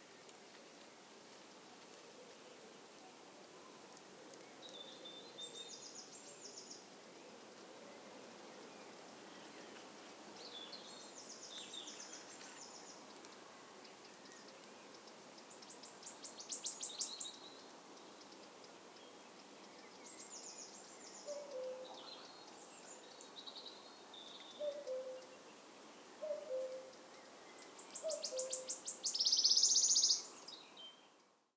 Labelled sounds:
Wood Warbler (Phylloscopus sibilatrix)
- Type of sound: song